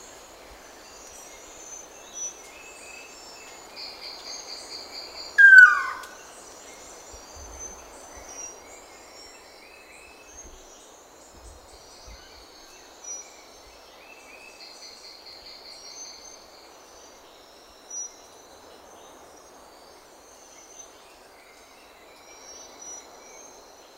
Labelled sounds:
Red-breasted Coua (Coua serriana)
- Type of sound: song